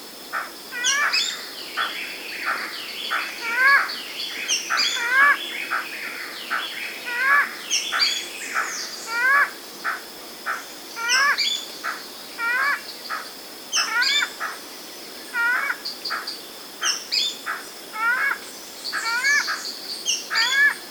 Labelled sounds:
Variable Antshrike (Thamnophilus caerulescens)
- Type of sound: call